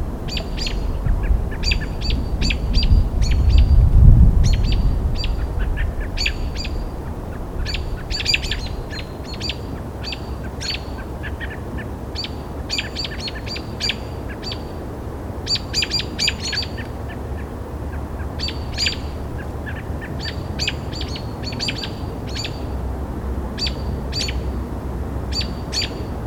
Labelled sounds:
American Robin (Turdus migratorius)
- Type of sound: call